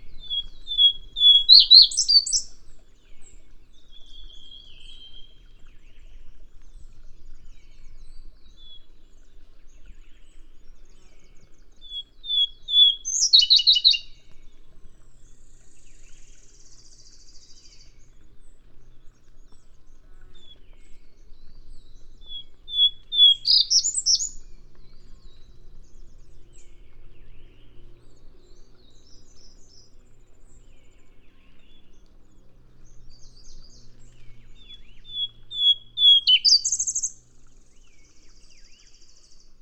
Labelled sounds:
Indian Blue Robin (Larvivora brunnea)
- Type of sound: song